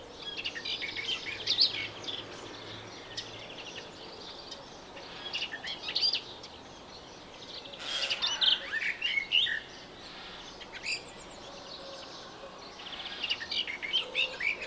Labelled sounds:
Eurasian Blackcap (Sylvia atricapilla)
- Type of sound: song
- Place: Gedser, Danmarksgade, Denmark
- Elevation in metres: 8
- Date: 2017-05-21 06:26
- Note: Mimic of Acrocephalus - at 11sec not a mimic but odd call from resting common starling (Sturnus vulgaris)